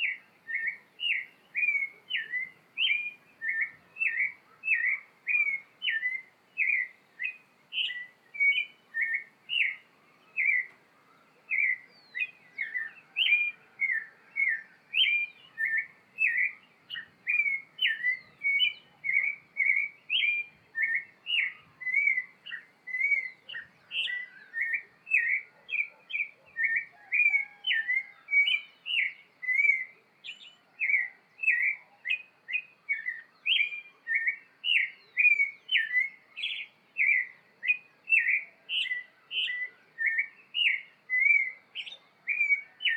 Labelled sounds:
Clay-colored Thrush (Turdus grayi)
- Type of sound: song